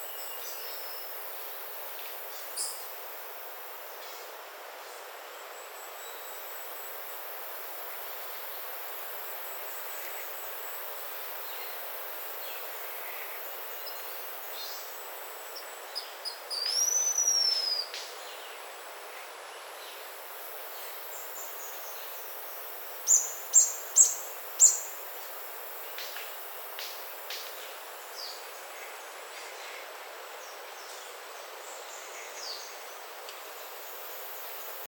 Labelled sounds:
Red-capped Manakin (Ceratopipra mentalis)
- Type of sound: song